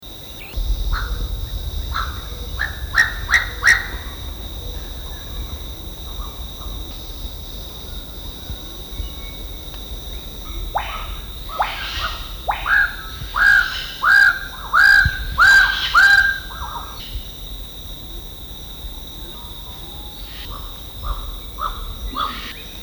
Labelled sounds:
Goldie's Bird-of-paradise (Paradisaea decora)
- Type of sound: song
- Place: D'Entrecasteaux Archipelago, Fergusson, Nade, Papua New Guinea
- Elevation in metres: 20